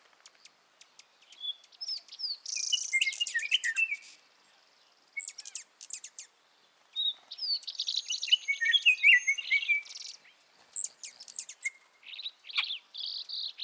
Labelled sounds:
Scott's Oriole (Icterus parisorum)